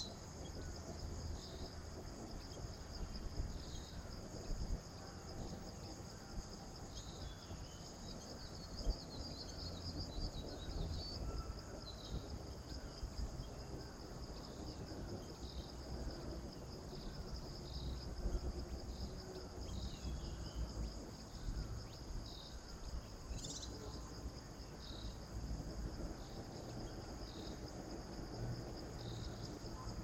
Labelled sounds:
Black-chinned Yuhina (Yuhina nigrimenta)
- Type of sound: call